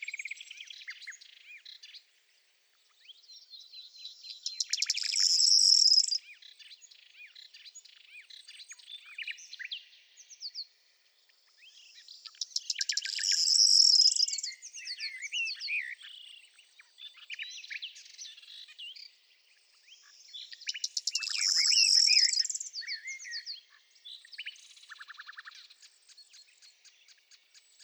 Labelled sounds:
Corn Bunting (Emberiza calandra)
- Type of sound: song